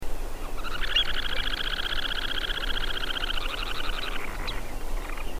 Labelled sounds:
Semipalmated Sandpiper (Calidris pusilla)
- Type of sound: playback-used:no